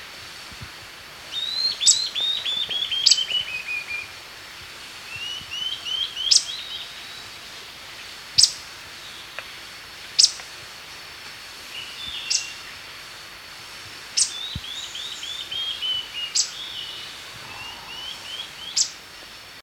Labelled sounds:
White-cheeked Antbird (Gymnopithys leucaspis)
- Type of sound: duet